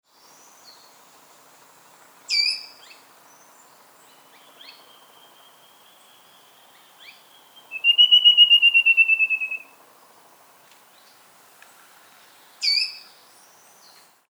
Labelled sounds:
Brown-banded Antpitta (Grallaria milleri)
- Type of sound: call
- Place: Reserva Rio Blanco, Aguas de Manizales, Manizales, Colombia
- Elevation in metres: 2200
- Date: 2017-02-03 08:30